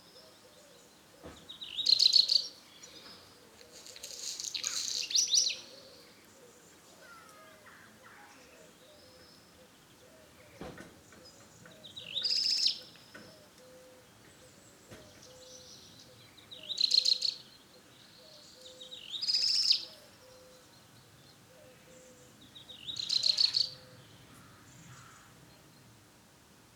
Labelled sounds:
Black Redstart (Phoenicurus ochruros)
- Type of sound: song